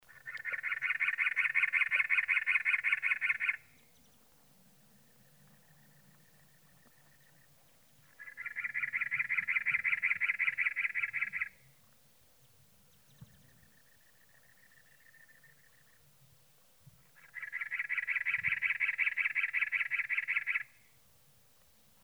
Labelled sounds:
Cactus Wren (Campylorhynchus brunneicapillus)
- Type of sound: song
- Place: Florida Wash, Madera Canyon, AZ, United States
- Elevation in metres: 1300
- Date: 2013-05-10 07:00